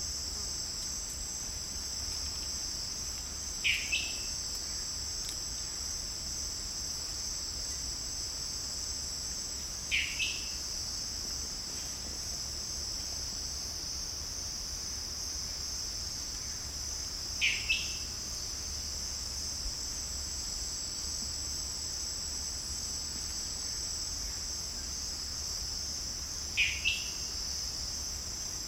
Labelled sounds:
Dwarf Tyrant-Manakin (Tyranneutes stolzmanni)
- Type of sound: song